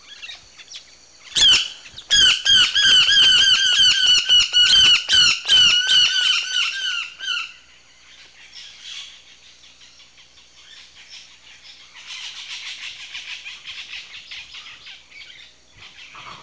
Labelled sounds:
Brown Jay (Psilorhinus morio)
- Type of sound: call
- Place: Felipe Carillo, Quintana Roo, Mexico
- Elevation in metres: 0
- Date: 1998-11-18 09:00
- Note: ID certainty 100%. (Archiv. tape 70 side A track 31 seq. A)